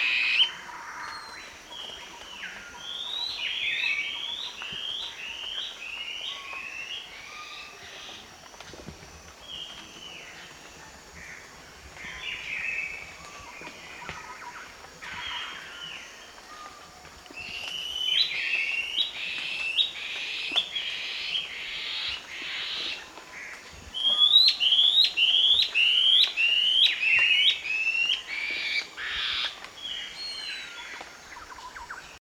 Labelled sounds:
White-throated Antbird (Oneillornis salvini)
- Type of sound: song